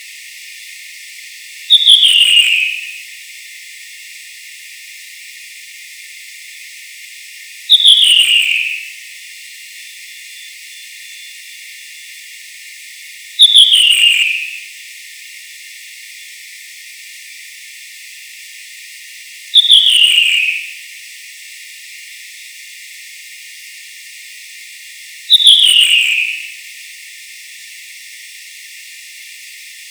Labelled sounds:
Redwing (Turdus iliacus)
- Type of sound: song
- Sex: male
- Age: adult
- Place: Oulu, Sanginjoki, Finland
- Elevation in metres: 70
- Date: 2023-05-14 07:30
- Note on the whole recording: Filtered fans and other low-hum noise